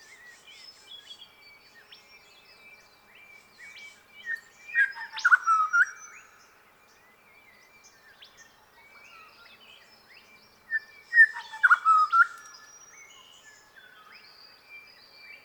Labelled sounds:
Grey Shrikethrush (Colluricincla harmonica)
- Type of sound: call